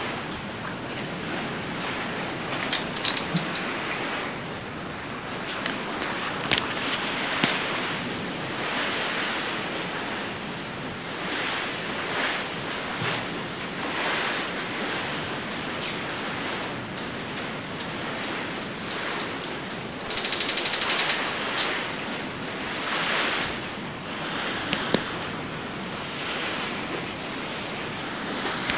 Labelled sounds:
Rufous-tailed Hummingbird (Amazilia tzacatl)
- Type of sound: call
- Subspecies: handleyi
- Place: Isla Escudo de Veraguas, Panama
- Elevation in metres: 30
- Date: 2014-09-28 08:00
- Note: There were three birds around. It was spotted close to the beach there. It is abundant in the area